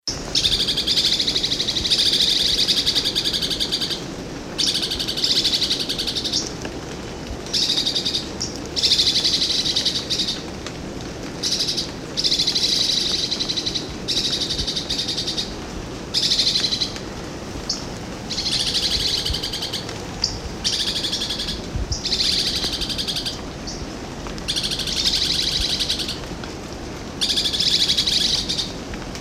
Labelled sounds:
Zeledon's Antbird (Percnostola zeledoni)
- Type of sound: alarm call
- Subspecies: berlepschi
- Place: Pichincha: Reserva Natural Kapari, San Miguel de los Bancos, Ecuador
- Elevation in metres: 950
- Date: 0202-08-01 18:59
- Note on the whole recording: Following antswarm